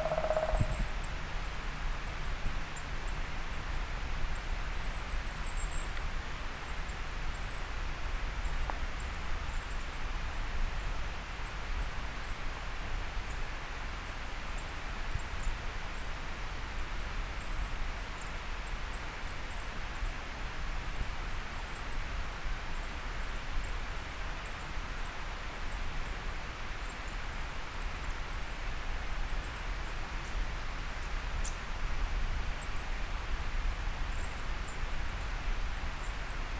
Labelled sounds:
Pileated Woodpecker (Dryocopus pileatus)